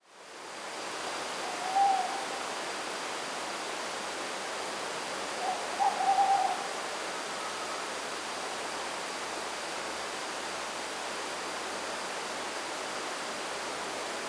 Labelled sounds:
Tawny Owl (Strix aluco)
- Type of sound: song
- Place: Santa Maria, Mato Santo Espírito(near Tavira), Tavira, Faro, Portugal
- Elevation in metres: 30
- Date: 2019-10-11 03:48
- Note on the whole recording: NFC - Nocturnal Flight Call Remote station (records made during the night to detect nocturnal migrant birds) Recording setup: Zoom H1n External Microphone: BOYA BY-MM1 File format: WAV 48000Hz 24bits